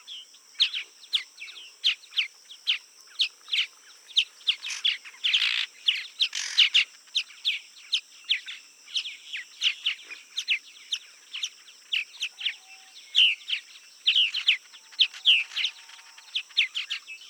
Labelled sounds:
Purple Martin (Progne subis)
- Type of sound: call